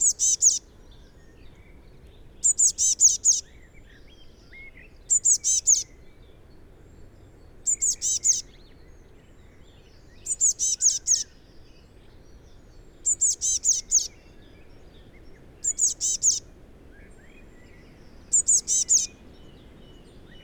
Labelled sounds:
Eurasian Blue Tit (Cyanistes caeruleus)
- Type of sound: song